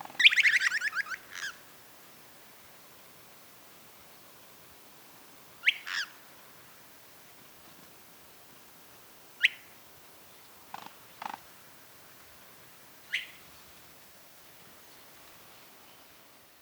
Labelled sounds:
Brown-crested Flycatcher (Myiarchus tyrannulus)
- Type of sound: call